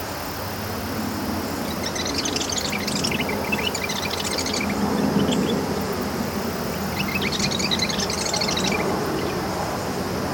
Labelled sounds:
Marsh Wren (Cistothorus palustris)
- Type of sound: song